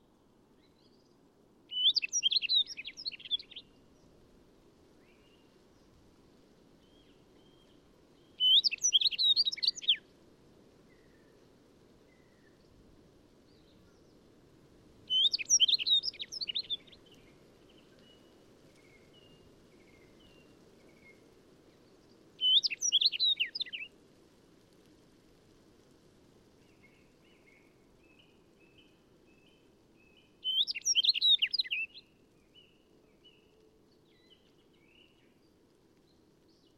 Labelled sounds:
Rustic Bunting (Emberiza rustica)
- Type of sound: song
- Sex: male
- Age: adult
- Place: Pajala Municipality, Norrbottens län, Sweden
- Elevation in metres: 160
- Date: 2021-06-09 10:30